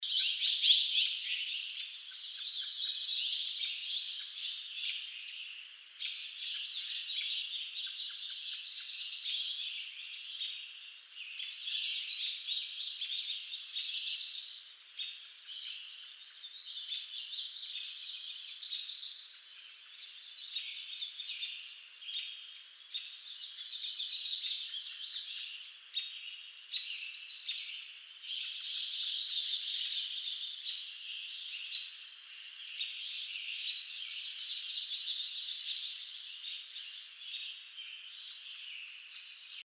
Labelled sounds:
Brown Creeper (Certhia americana)
- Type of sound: song
- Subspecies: albescens
- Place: Rucker Canyon, Chiricahua Mountains, United States
- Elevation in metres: 1800
- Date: 2015-05-31 05:10
- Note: Individual No 1, 1st recording of it